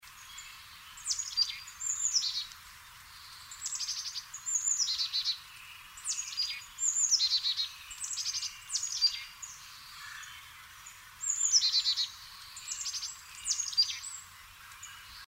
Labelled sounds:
Carolina Chickadee (Poecile carolinensis)
- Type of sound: call
- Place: Jacobson Park, Fayette County, Kentucky, United States
- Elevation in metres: 300
- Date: 2015-03-14 09:00